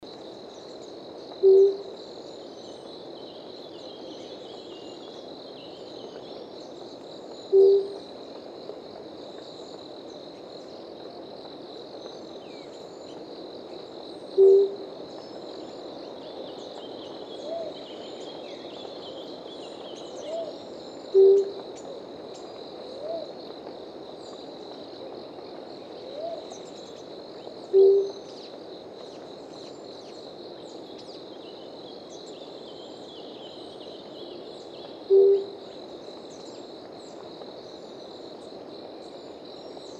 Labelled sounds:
Amethyst Brown Dove (Phapitreron amethystinus)
- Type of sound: song
- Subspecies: amethystinus
- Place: New Bataan, Compostela Valley, Davao Region, Philippines
- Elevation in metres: 1100
- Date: 2020-02-12 06:15